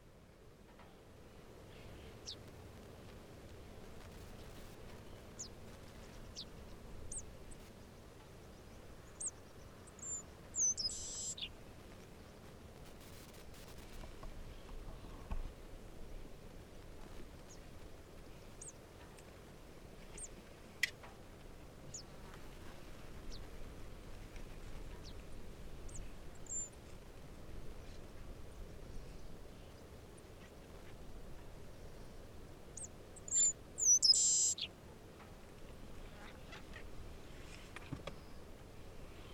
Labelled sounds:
White-browed Blackbird (Leistes superciliaris)
- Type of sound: song